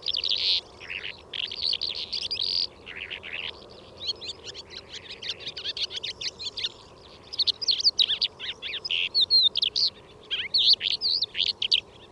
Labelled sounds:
Calandra Lark (Melanocorypha calandra)